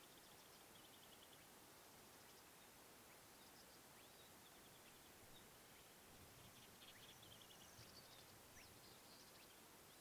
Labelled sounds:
Spotted Crake (Porzana porzana)
- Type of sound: song